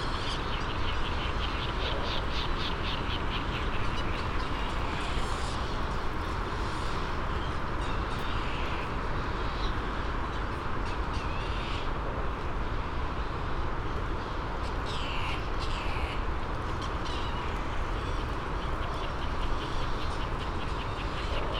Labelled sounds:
Bonin Petrel (Pterodroma hypoleuca)